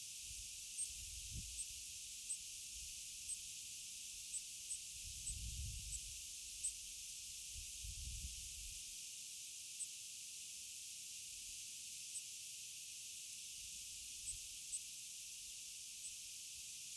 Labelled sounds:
Black-and-white Warbler (Mniotilta varia)
- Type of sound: flight call
- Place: Westport, Bristol, Massachusetts, United States
- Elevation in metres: 0
- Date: 2013-09-19 06:30
- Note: low (20Hz) cut to eliminate wind and ocean wave noise